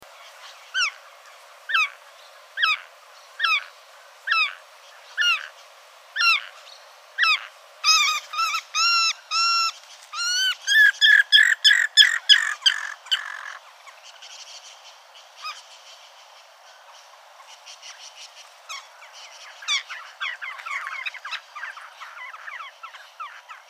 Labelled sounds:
Guira Cuckoo (Guira guira)
- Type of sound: call
- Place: Alta Floresta, MT, Brazil
- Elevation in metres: 250
- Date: 2009-09-28 07:00